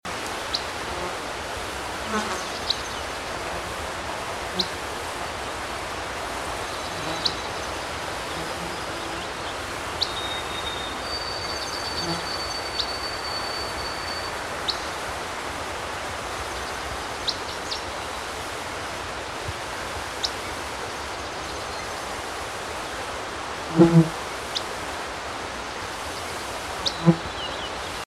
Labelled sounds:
Least Flycatcher (Empidonax minimus)
- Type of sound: call
- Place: Nesowadnehunk Tote Road (south of Nesowadnehunk Field), Baxter State P, United States
- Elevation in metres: 440
- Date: 2006-07-09